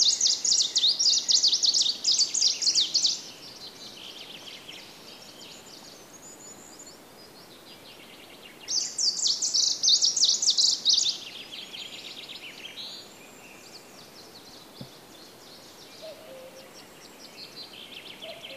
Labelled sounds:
Green Warbler (Phylloscopus nitidus)
- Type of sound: song